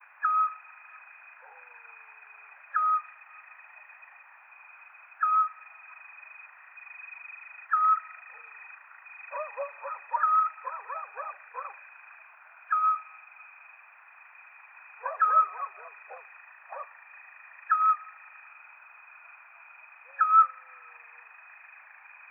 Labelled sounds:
Eurasian Scops Owl (Otus scops)
- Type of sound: song
- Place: Località Poderone, Magliano in Toscana, Grosseto, Italy
- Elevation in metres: 130
- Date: 2013-07-14 21:00